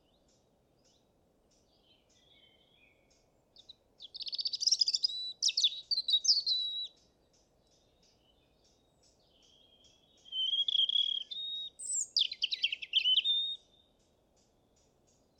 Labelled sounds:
European Robin (Erithacus rubecula)
- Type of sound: song